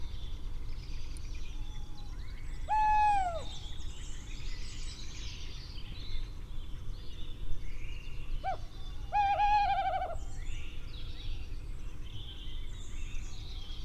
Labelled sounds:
Tawny Owl (Strix aluco)
- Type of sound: call
- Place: Ryedale District (near Helperthorpe), North Yorkshire, England, United Kingdom
- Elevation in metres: 90
- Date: 2011-03-01 06:08